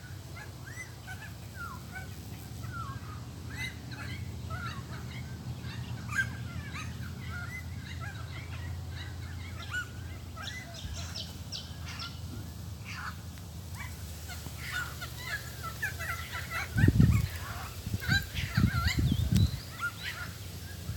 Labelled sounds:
Helmeted Friarbird (Philemon buceroides)